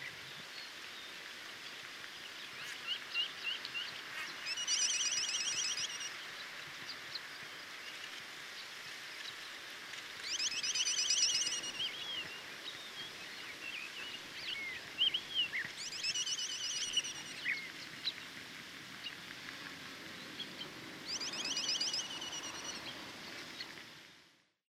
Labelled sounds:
Tinkling Cisticola (Cisticola rufilatus)
- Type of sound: song